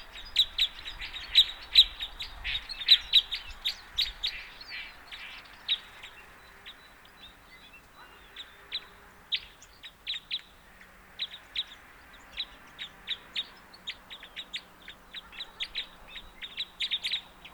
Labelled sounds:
Red Crossbill (Loxia curvirostra)